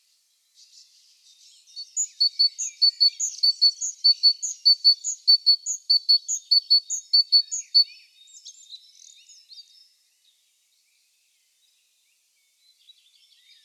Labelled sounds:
Great Tit (Parus major)
- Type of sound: song